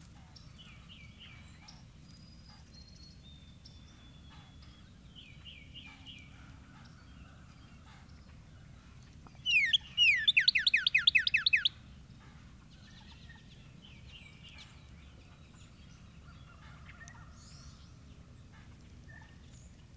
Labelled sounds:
Northern Cardinal (Cardinalis cardinalis)
- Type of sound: song